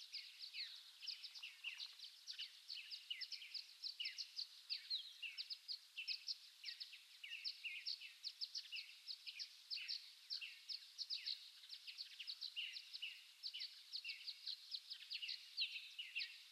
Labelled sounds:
Western Bluebird (Sialia mexicana)
- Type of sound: dawn song